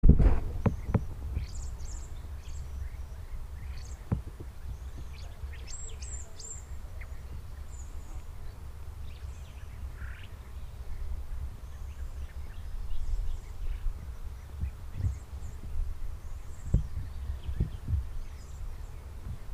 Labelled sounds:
Common Blackbird (Turdus merula)
- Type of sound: begging call
- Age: juvenile
- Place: lora del río, sevilla, andalucía, Spain
- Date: 2014-04-25
- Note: Mediterranean mixed forest with olea europaea, quercus spp and Pinus Pinea with bush of Mirtus Comunis, Cistus Spp and another species. Bosque mediterráneo de pinos, olivos y encinas mezclado con matorral de mirto, jara y otras especies